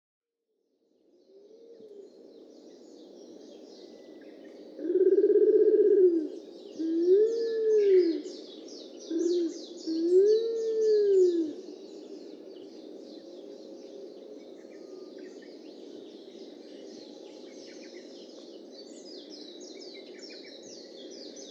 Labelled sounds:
Japanese Wood Pigeon (Columba janthina)
- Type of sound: song
- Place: Tairo-Ike, Miyakejima, Japan
- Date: 2015-05-21 16:00